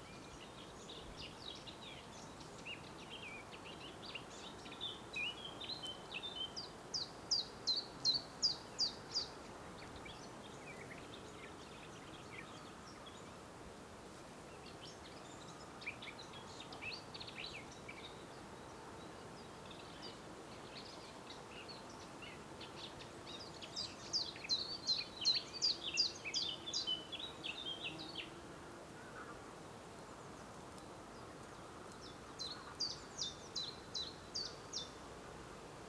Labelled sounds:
Common Chiffchaff (Phylloscopus collybita)
- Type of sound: song